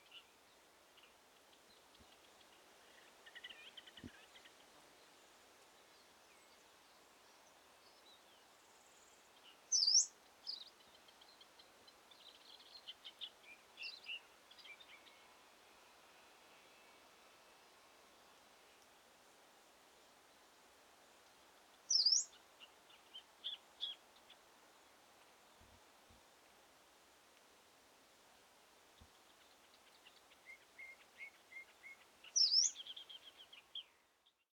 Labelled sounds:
Two-barred Warbler (Phylloscopus plumbeitarsus)